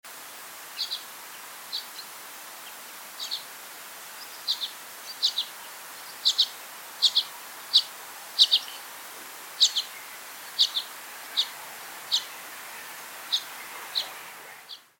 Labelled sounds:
Lesser Redpoll (Acanthis cabaret)
- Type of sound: flight call
- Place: Tessenderlo, Limburg, Vlaanderen, Belgium
- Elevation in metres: 20
- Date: 2017-10-13 07:35